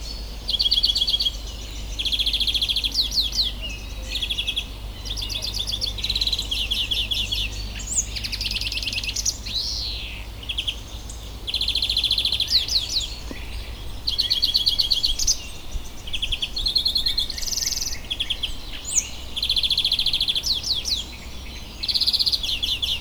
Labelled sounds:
European Greenfinch (Chloris chloris)